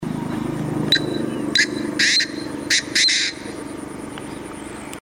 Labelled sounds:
Painted Francolin (Francolinus pictus)
- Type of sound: song
- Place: kosamba, India
- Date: 2012-07-08